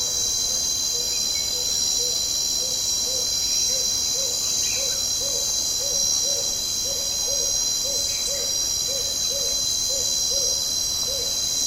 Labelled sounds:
Narina Trogon (Apaloderma narina)
- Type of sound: song